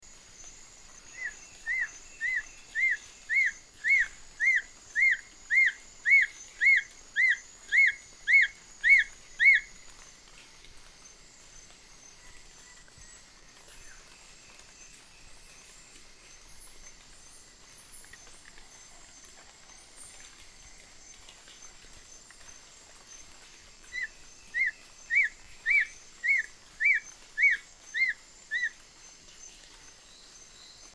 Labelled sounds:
Rusty-breasted Nunlet (Nonnula rubecula)
- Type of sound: song
- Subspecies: simulatrix
- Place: Mitu, Vaupes, Colombia
- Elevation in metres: 190
- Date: 2011-06-10 08:10